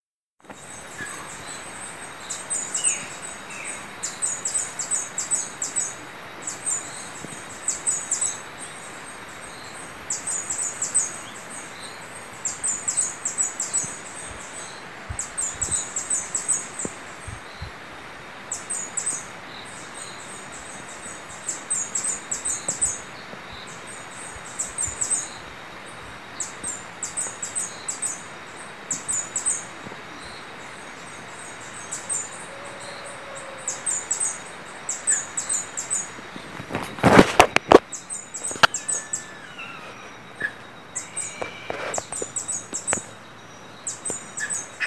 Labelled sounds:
Blue-throated Sapphire (Chlorestes eliciae)
- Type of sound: call
- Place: Las Minas, Ocú, Provincia de Herrera, Panama
- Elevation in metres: 800
- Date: 2016-10-14 07:00